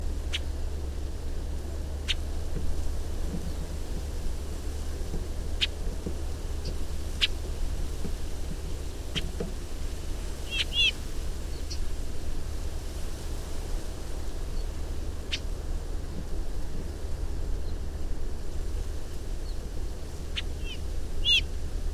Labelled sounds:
Orchard Oriole (Icterus spurius)
- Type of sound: call
- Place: Minatitlan, refineria de SAnta Alejandrina, Veracruz, Mexico
- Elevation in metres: 20
- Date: 2015-11-19 11:00
- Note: wildtronics.. two differents kinds of calls. two birds, and one of them was a First year male